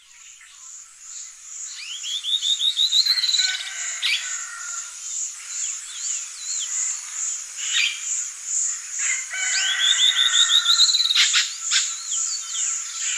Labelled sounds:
Cinereous Becard (Pachyramphus rufus)
- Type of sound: song
- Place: Rio Sarare/Rio Burguita, Apure, Venezuela
- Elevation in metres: 0
- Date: 1996-12-31 06:00
- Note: ID certainty 100%. (Archiv. tape 51 side B track 31 seq. A)